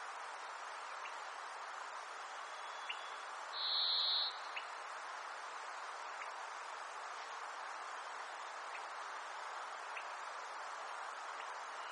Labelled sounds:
Varied Thrush (Ixoreus naevius)
- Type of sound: song